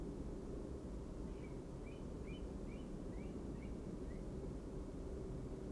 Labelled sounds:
Eurasian Stone-curlew (Burhinus oedicnemus)
- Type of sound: nocturnal flight call
- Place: Tarnos, Landes, Nouvelle-Aquitaine, France
- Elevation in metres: 40
- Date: 2019-12-03 23:30